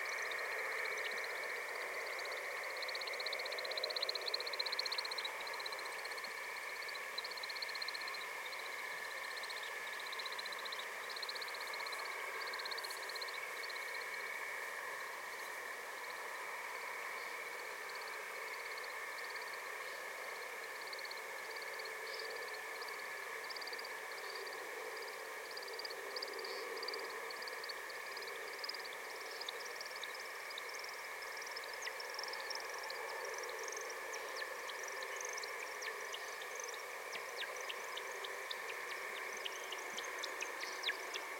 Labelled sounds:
American Woodcock (Scolopax minor)